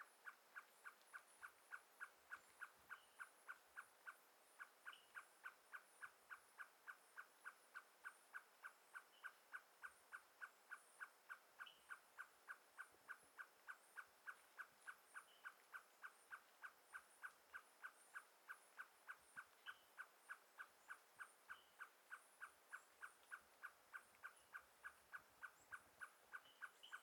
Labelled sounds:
Blackish Tapaculo (Scytalopus latrans)
- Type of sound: song